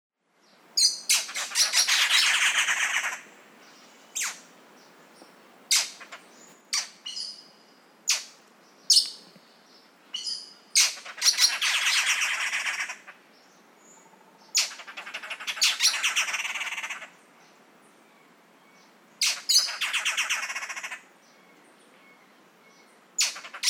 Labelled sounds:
Black-headed Saltator (Saltator atriceps)
- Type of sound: call, song
- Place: San Juan Bautista Valle Nacional, San Juan Bautista Valle Nacional, Oaxaca, Mexico
- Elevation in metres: 240
- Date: 2017-12-20 10:30